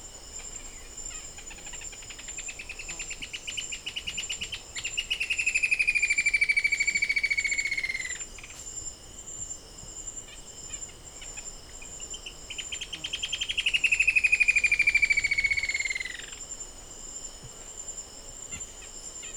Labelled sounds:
Straight-billed Woodcreeper (Dendroplex picus)
- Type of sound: song
- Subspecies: picus
- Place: Lagoa dos Gatos, Pernambuco, Brazil
- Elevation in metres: 550
- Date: 2023-11-23 17:49